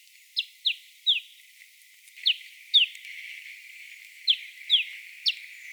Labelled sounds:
Scarlet-chested Sunbird (Chalcomitra senegalensis)
- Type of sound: call
- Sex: male
- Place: Sajiloni (near Kajiado), Central, Kajiado County, Kenya
- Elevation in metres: 1700
- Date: 2022-04-18 09:30